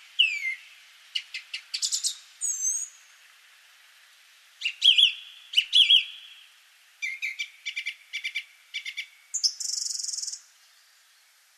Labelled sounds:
Song Thrush (Turdus philomelos)
- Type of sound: song